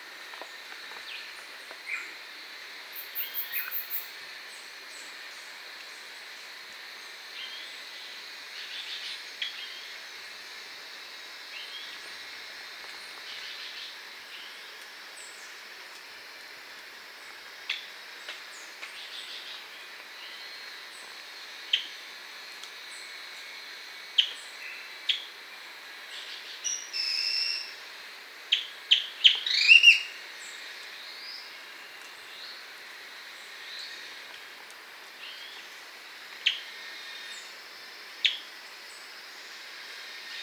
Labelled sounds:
Serra do Mar Tyrant-Manakin (Neopelma chrysolophum)